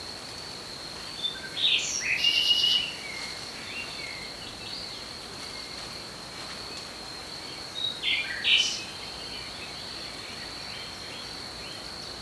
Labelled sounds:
Common Nightingale (Luscinia megarhynchos)
- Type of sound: song